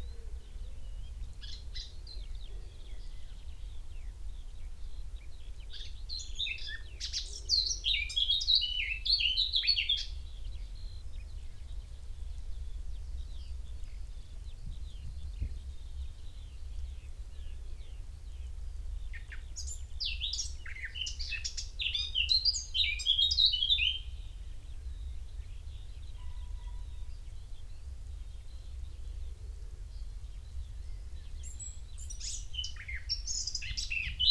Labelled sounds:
Eurasian Blackcap (Sylvia atricapilla)
- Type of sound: song